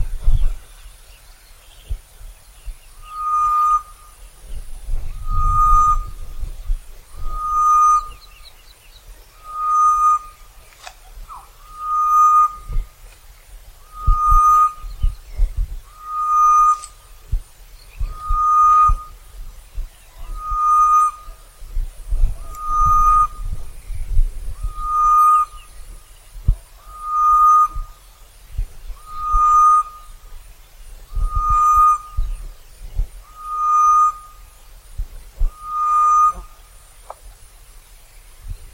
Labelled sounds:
Grey-headed Bushshrike (Malaconotus blanchoti)
- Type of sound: call